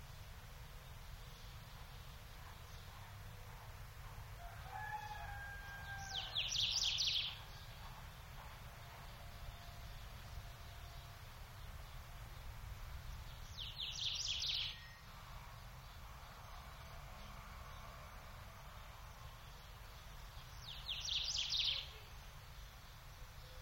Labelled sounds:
House Bunting (Emberiza sahari)
- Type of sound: song